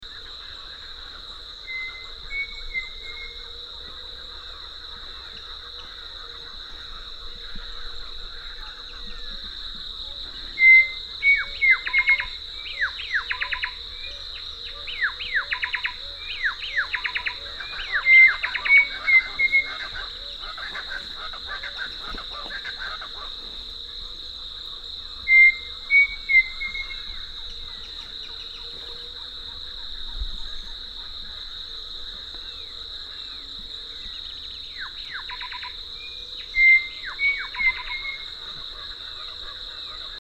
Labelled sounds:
Pavonine Cuckoo (Dromococcyx pavoninus)
- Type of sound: song
- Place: Near Tarapoto, San Martin, Peru
- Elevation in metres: 320
- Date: 2013-09-19 08:13